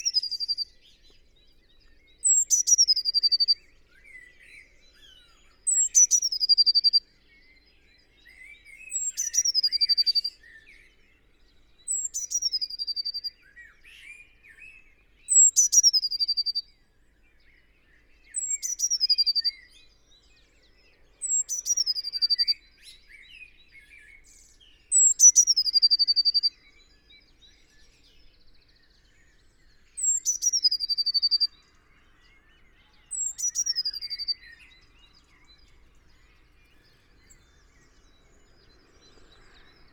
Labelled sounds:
Eurasian Blue Tit (Cyanistes caeruleus)
- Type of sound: call, song
- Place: Ryedale District (near Helperthorpe), North Yorkshire, England, United Kingdom
- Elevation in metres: 80
- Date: 2017-04-13 05:31